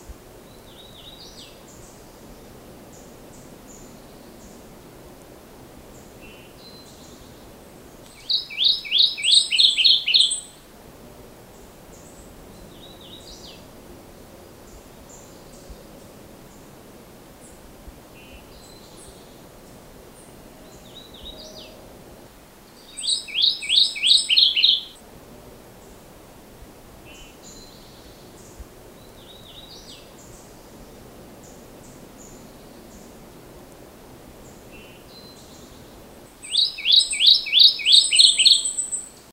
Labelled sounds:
Kentucky Warbler (Geothlypis formosa)
- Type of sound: song